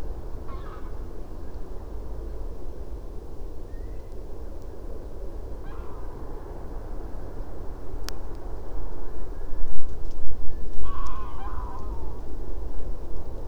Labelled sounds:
Greylag Goose (Anser anser)
- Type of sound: call